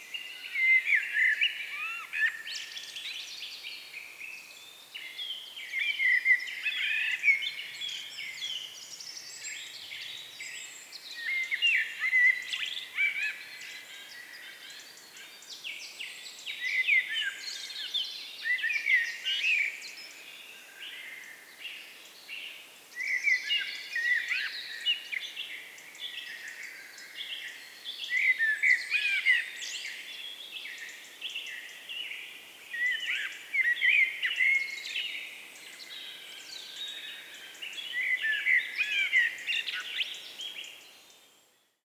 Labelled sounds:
Common Blackbird (Turdus merula)
- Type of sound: song